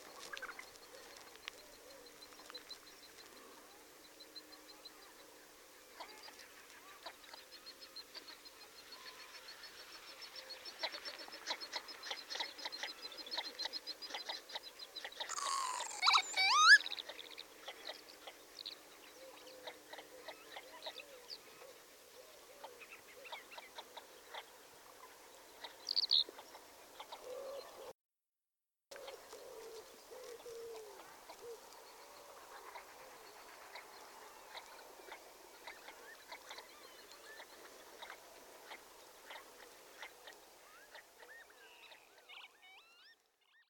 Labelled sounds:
Northern Shoveler (Spatula clypeata)
- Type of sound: flight call
- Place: Arrondissement des Sables-d'Olonne (near La Barre-de-Monts), Vendée, Pays de la Loire, France
- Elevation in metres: 0
- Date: 2021-04-07 20:29
- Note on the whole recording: Tascam DR05X - Dodotronic parabole microphone HiSound - Stéréo (capteur AOM5024) - Two males